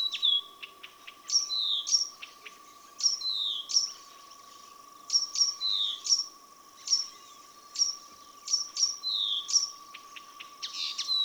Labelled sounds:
Blyth's Reed Warbler (Acrocephalus dumetorum)